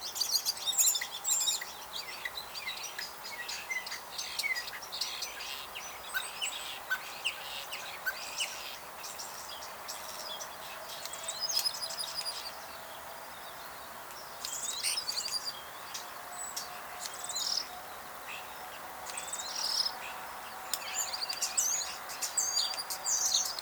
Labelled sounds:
Common Starling (Sturnus vulgaris)